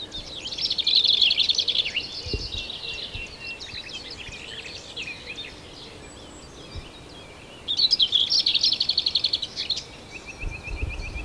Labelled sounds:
Lesser Whitethroat (Curruca curruca)
- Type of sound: song